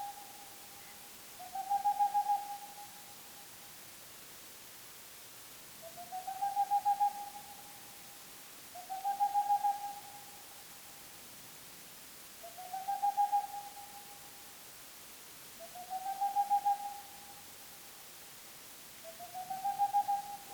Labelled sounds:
Boreal Owl (Aegolius funereus)